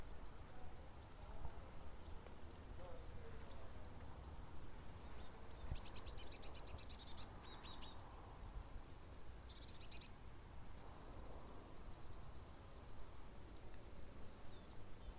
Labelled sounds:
Eurasian Blue Tit (Cyanistes caeruleus)
- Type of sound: call
- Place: Baix Camp (near Vilaplana), Tarragona, Catalunya, Spain
- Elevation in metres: 1000
- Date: 2020-08-09 09:00